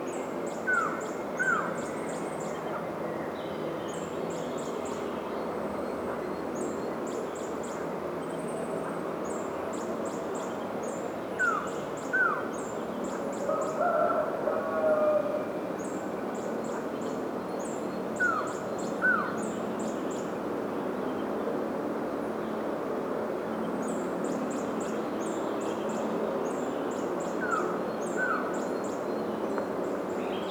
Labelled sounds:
Collared Trogon (Trogon collaris)
- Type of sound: song
- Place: Santuario Bosque de Niebla, Mexico
- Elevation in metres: 1400
- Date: 2016-04-02 7:15